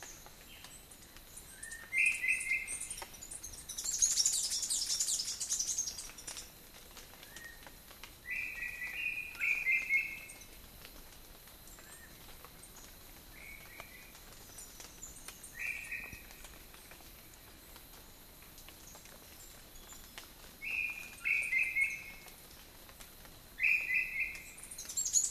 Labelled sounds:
Brown Tinamou (Crypturellus obsoletus)
- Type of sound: song